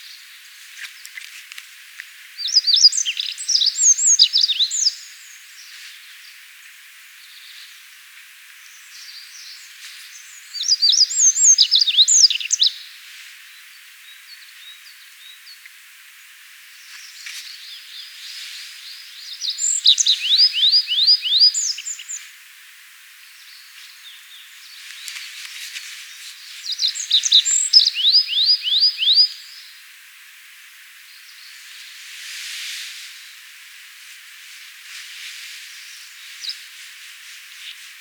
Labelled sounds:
Olive-backed Pipit (Anthus hodgsoni)
- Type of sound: song